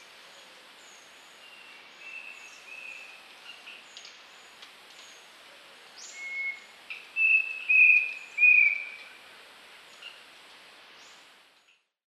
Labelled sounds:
Brush Cuckoo (Cacomantis variolosus)
- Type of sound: song